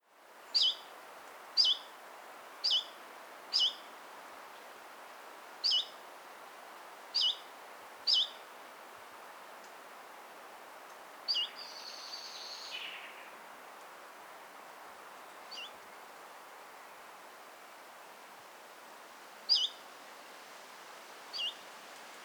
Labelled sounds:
Common Chiffchaff (Phylloscopus collybita)
- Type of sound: sweeoo call
- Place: Saint-Victor-la-Coste, Gard, Occitanie, France
- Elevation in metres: 150
- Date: 2017-04-30 18:35
- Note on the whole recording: Maybe an alarm call. Same bird as XC385822, XC385823, XC385826 and XC385827. High-pass filter (2000Hz, 6dB)